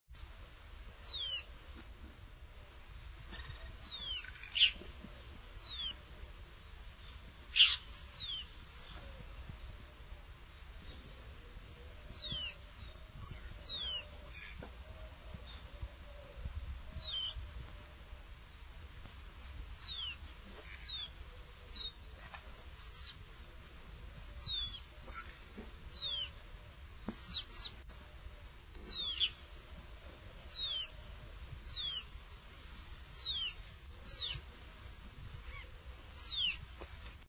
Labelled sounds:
Variable Oriole (Icterus pyrrhopterus)
- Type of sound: call
- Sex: female, male
- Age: juvenile
- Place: Estancia La Candelaria, Lobos, Buenos Aires, Argentina
- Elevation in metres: 30
- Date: 1979-02-11 09:00
- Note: Begging calls of a juvenile oriole and one or two of its parents. The adult calls are mimicry of other birds. My first confirmation of nesting by this species in La Candelaria